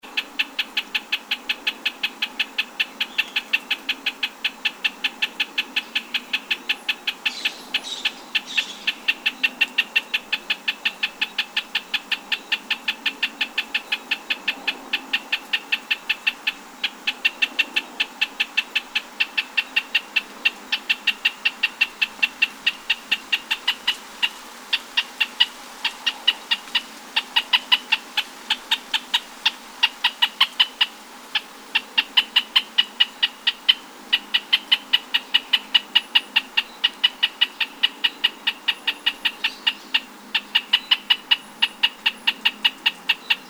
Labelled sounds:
Pinto's Spinetail (Synallaxis infuscata)
- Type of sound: alarme
- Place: Mata do Pau Ferro, Areia-PB, Paraíba, Brazil
- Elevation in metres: 555
- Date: 2014-12-20 08:40
- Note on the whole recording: remarks:Após os dois tipos de playback; perch-height:4m; distance to observer:4m; habitat:Mata Atlântica; recorder:Sony PCM-M10; microphone:Sennheiser ME-066; volume setting:??; weather:Ensolarado